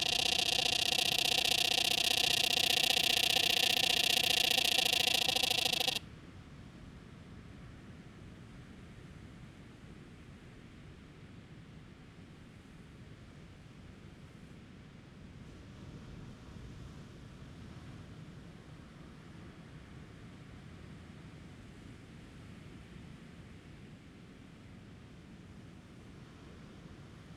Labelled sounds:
Grey Petrel (Procellaria cinerea)
- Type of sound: song